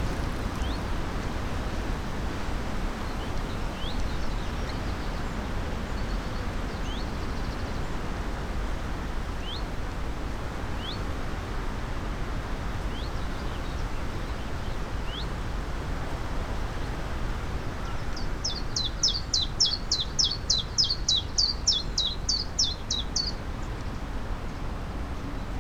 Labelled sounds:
Common Chiffchaff (Phylloscopus collybita)